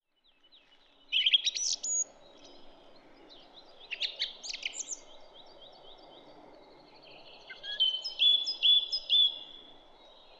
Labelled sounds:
Song Thrush (Turdus philomelos)
- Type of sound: song
- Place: Umeå Municipality, Västerbottens län, Sweden
- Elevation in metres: 50
- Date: 2022-05-09 08:30